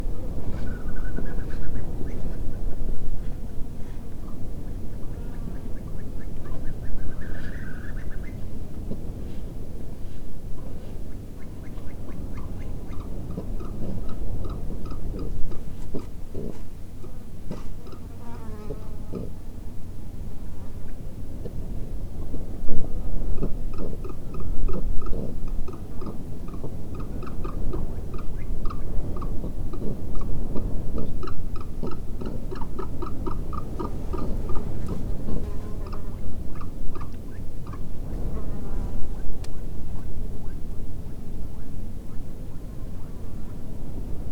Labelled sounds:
Andean Goose (Chloephaga melanoptera)
- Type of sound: call
- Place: Las Cuevas, Lauca NP, CH, Bolivia
- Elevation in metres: 4200
- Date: 2005-10-12 09:09
- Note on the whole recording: Habitat: Cushion bog, Puna. Weather: Clear, sunny. Distance to observer: 25m. Id-ed by: Sight. Sex of main vocalizer: Pair. Number vocalizing: 2